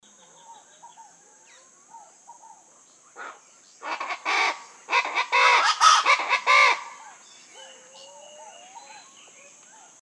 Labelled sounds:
Rufous-vented Chachalaca (Ortalis ruficauda)
- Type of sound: song
- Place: Finca Campo Alegre, Arauca, Colombia
- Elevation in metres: 120
- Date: 2022-11-07 07:05